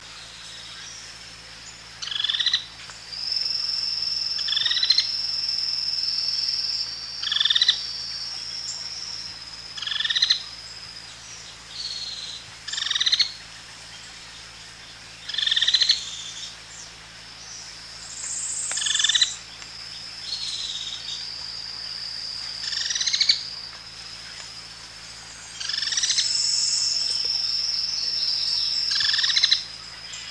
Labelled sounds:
Blackish-headed Spinetail (Synallaxis tithys)
- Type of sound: song
- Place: Macara - Sozoranga, Loja, Ecuador
- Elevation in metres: 600
- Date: 1992-12-25
- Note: ID certainty 100%. (Archiv. tape 35 side B track 22 seq. A)